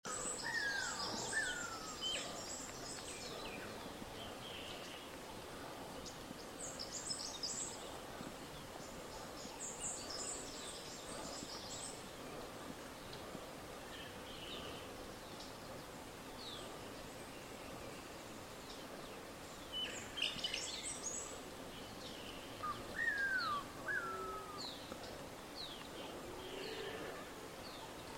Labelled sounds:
Cuckoo Roller (Leptosomus discolor)
- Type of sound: call
- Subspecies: discolor
- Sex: male
- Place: Djandro, Mwali, Comoros
- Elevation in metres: 120
- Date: 2014-12-10 09:30
- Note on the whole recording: Sounds much like Madagascar birds